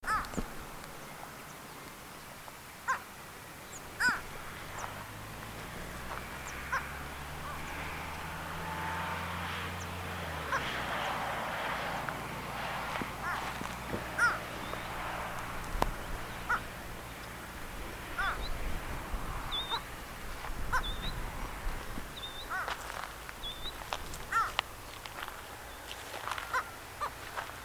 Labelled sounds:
Purple Roller (Coracias naevius)
- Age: adult
- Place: At the gate to Awash National Park, Ethiopia
- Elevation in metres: 1000
- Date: 2019-10-21 11:00
- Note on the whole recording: 2 birds in a tree inside the gate to Awash National Park